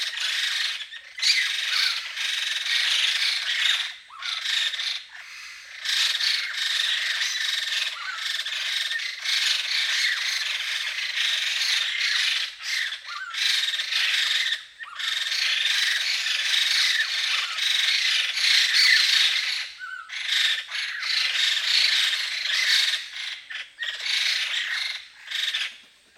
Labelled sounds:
White-crested Laughingthrush (Garrulax leucolophus)
- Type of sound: call
- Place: Huai Kha Khaeng Wildlife Sanctuary, Amphoe Mae Poen, Chang Wat Nakhon Sawan, Thailand
- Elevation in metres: 220
- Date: 2014-12-08 16:30
- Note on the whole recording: Scolding